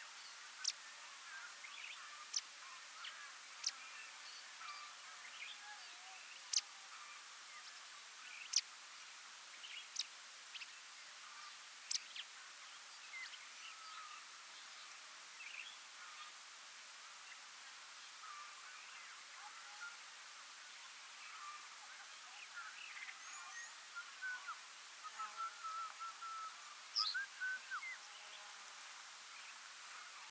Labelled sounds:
Malindi Pipit (Anthus melindae)
- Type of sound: call